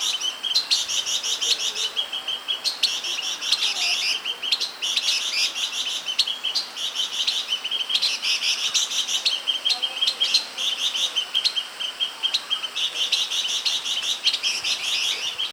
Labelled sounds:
Mountain Wren-Babbler (Gypsophila crassa)
- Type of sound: song